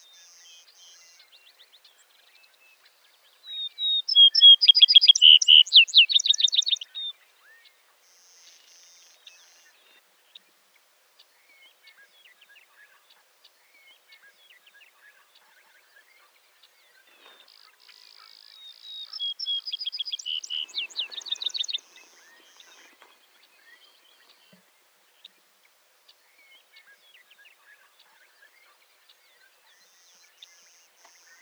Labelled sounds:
Vesper Sparrow (Pooecetes gramineus)
- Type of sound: song